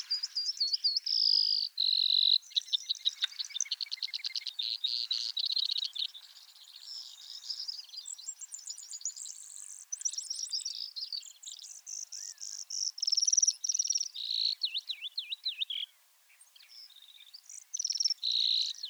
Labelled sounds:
Brewer's Sparrow (Spizella breweri)
- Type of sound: song